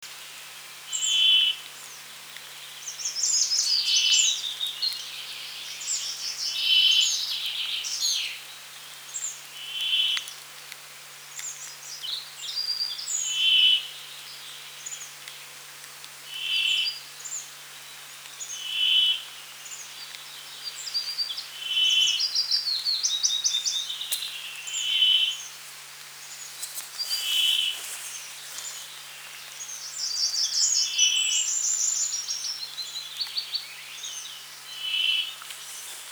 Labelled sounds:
Brambling (Fringilla montifringilla)
- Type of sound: song
- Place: Hel, pucki, pomorskie, Poland
- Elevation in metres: 10
- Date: 2018-06-02 09:00